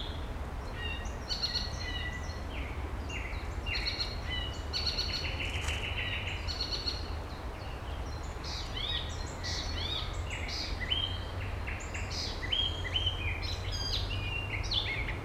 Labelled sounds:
Icterine Warbler (Hippolais icterina)